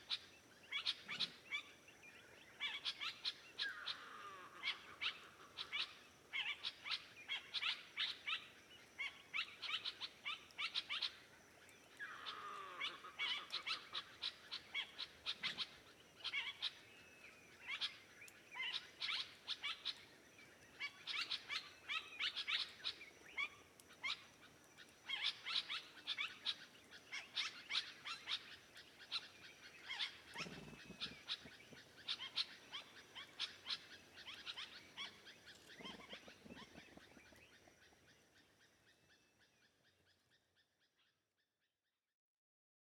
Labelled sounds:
Dark-capped Bulbul (Pycnonotus tricolor)
- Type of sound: call